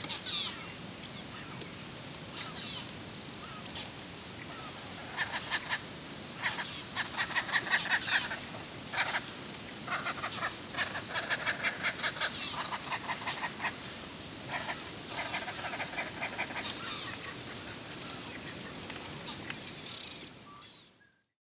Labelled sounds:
Arrow-marked Babbler (Turdoides jardineii)
- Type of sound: call